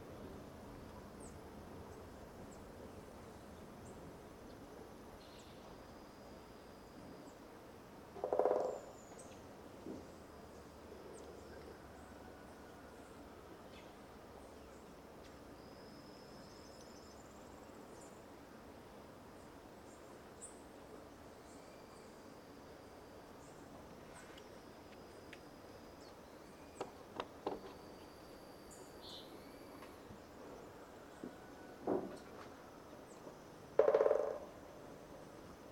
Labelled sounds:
Guayaquil Woodpecker (Campephilus gayaquilensis)
- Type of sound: drumming